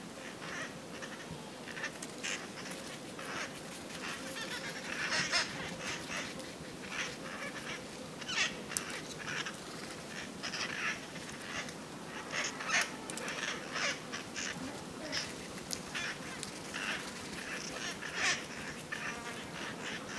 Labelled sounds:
Red-masked Parakeet (Psittacara erythrogenys)